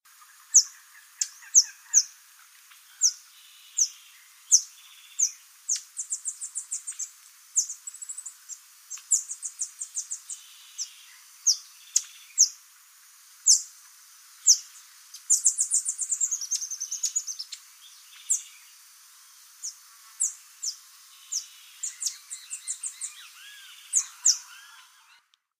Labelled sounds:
Yellow-backed Tanager (Hemithraupis flavicollis)
- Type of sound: call
- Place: Reserva Ecológica de Guapi Açu (REGUA), RJ, Brazil
- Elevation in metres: 30
- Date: 2015-09-17 10:00